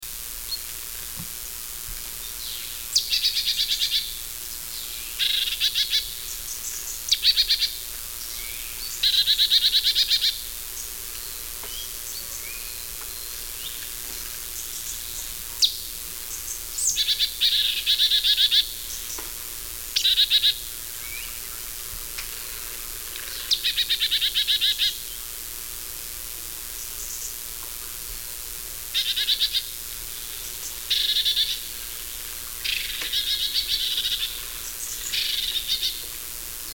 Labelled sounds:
Marsh Tit (Poecile palustris)
- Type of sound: call
- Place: Takenetorp, Högboda, Värmland, Sweden
- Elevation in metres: 20
- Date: 1991-07-30 07:05